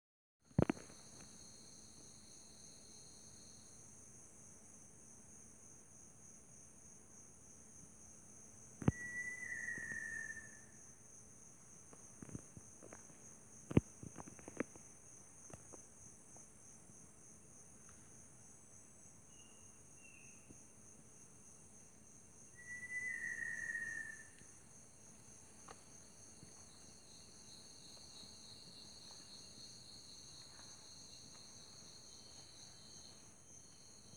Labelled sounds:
Little Tinamou (Crypturellus soui)
- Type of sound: song
- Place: El Paujil ProAves reserve, Colombia
- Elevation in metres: 240
- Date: 2016-07-22 15:00